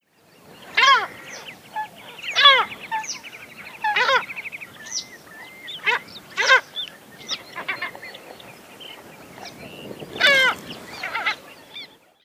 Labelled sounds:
Lesser Black-backed Gull (Larus fuscus)
- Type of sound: alarm call
- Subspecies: barabensis
- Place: Zhanteke lake, Aqmola province, Kazakhstan
- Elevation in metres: 340
- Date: 2013-05-04 08:00